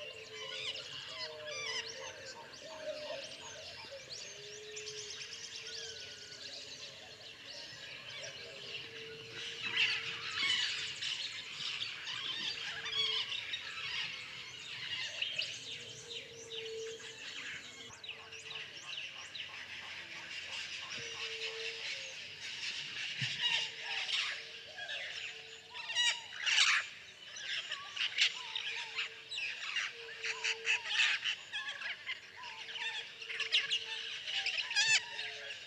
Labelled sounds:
White-fronted Amazon (Amazona albifrons)
- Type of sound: call